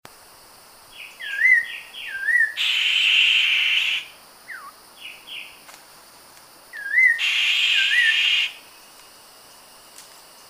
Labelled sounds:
Chestnut-hooded Laughingthrush (Pterorhinus treacheri)
- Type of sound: song
- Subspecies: treacheri
- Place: Mount Kinabalu, Sabah, Borneo, Malaysia
- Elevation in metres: 3600
- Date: 2008-07-04